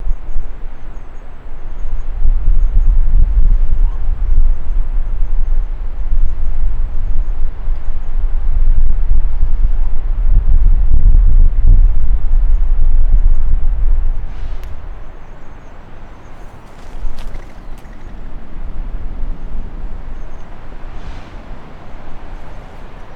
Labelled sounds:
Madagascar Green Pigeon (Treron australis)
- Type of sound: call
- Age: adult
- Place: Antsiranana Urban, Antsiranana Province, Madagascar
- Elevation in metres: 40
- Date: 2020-08-18 18:00
- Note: Very poor, windy recording, but a first for XC. Hopefully someone will get a vastly better recording before long! Single call at 4 seconds. Another call (almost inaudible) at 10 seconds. Wing noise at the end. The call in this recording is usually incorporated in a typical cackling and clucking green-pigeon song. But this bird was giving this quiet call in isolation